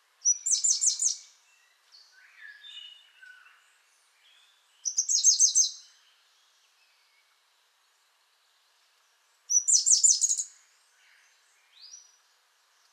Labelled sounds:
Slate-throated Whitestart (Myioborus miniatus)
- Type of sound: song